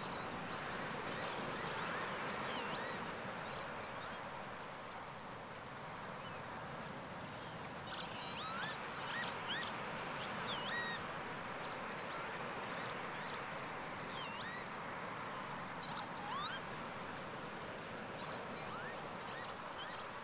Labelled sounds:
Northern Lapwing (Vanellus vanellus)
- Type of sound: nocturnal flight call